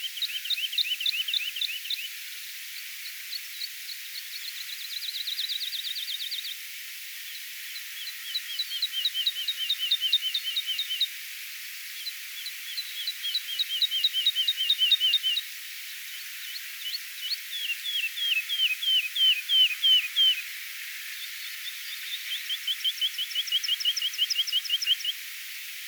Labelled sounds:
Woodlark (Lullula arborea)
- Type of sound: song